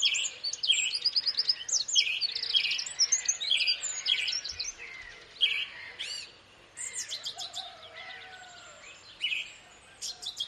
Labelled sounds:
Song Thrush (Turdus philomelos)
- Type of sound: song